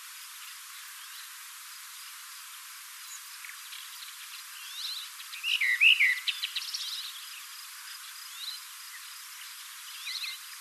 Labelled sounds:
Western Orphean Warbler (Curruca hortensis)
- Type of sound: song